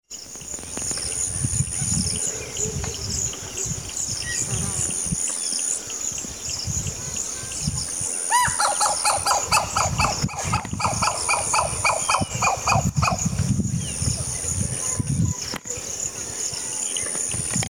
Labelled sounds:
Eastern Plantain-eater (Crinifer zonurus)
- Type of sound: call
- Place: Kibungo area, Rwanda
- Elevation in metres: 1500
- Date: 2010-09-06 15:00